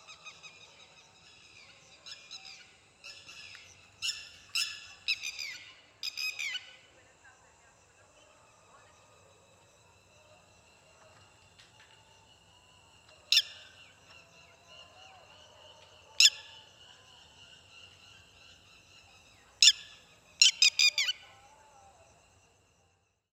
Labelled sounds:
Red-wattled Lapwing (Vanellus indicus)